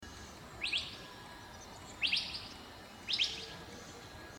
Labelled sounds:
Curve-billed Thrasher (Toxostoma curvirostre)
- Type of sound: call
- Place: Reserva ecológica del Pedregal de San Angel, Distrito Federal, Mexico
- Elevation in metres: 2300
- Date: 2013-09-24 12:00